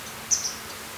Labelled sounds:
Grey Wagtail (Motacilla cinerea)
- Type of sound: flight call
- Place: Santiago (near Tavira), Tavira, Faro, Portugal
- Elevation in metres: 10
- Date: 2019-09-27 09:53
- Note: ecorder: Zoom H1n. Windscreen: Zoom WSU-1 Editing: Audacity (High-pass filter, sound normalized)